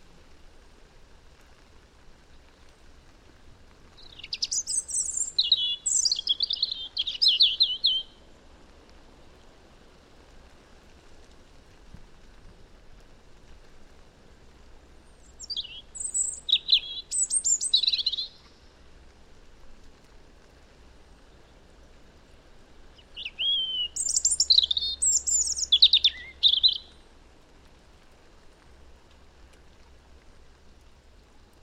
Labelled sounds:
European Robin (Erithacus rubecula)
- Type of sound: song